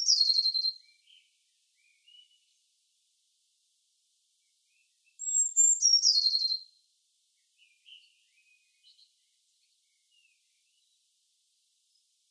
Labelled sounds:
Eurasian Blue Tit (Cyanistes caeruleus)
- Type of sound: song